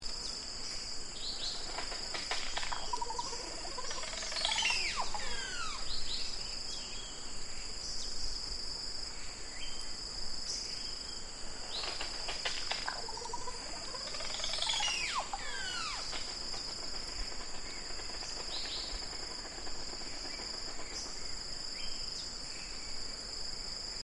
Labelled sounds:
Crested Oropendola (Psarocolius decumanus)
- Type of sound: song
- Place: Manu Learning Center, Madre de Dios, Peru
- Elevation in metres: 500
- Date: 2011-06-07 11:27
- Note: typical, natural song with wing rustling in display